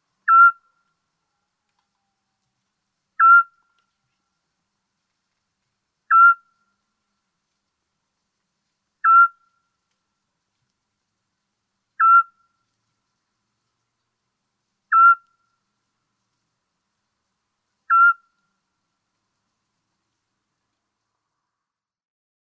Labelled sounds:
Eurasian Scops Owl (Otus scops)
- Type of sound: song